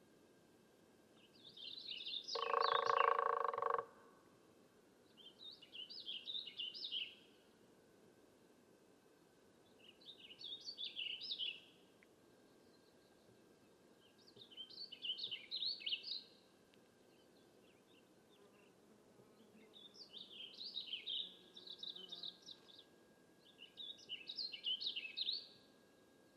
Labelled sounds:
Hairy Woodpecker (Leuconotopicus villosus)
- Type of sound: drumming